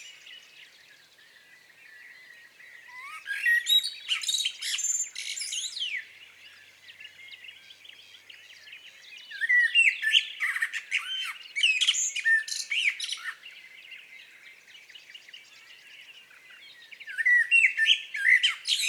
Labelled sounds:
Common Blackbird (Turdus merula)
- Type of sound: song